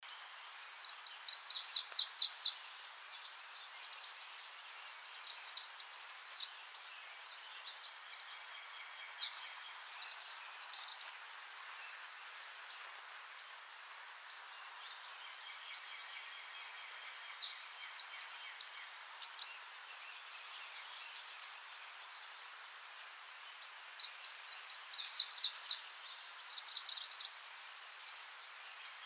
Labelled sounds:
Prothonotary Warbler (Protonotaria citrea)
- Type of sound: song
- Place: Elsen's Hill, DuPage County, Illinois, United States
- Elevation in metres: 240
- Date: 2016-05-14 08:04